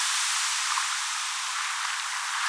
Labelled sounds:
Greater Scaup (Aythya marila)
- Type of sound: call
- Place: Sandy Hook, Monmouth Co., NJ, United States
- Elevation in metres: 0
- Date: 2022-12-30 09:00
- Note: Single Grunt